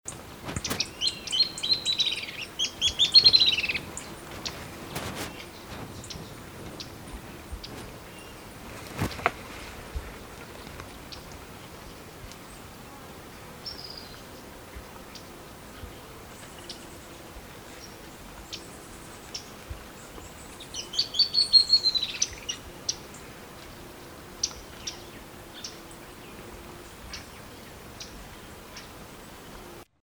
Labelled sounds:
Line-cheeked Spinetail (Cranioleuca antisiensis)
- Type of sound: song
- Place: Bosque Cachil, Peru
- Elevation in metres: 2500
- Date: 2010-07-20 07:20
- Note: natural vocalization. recorded in semi-humid scrub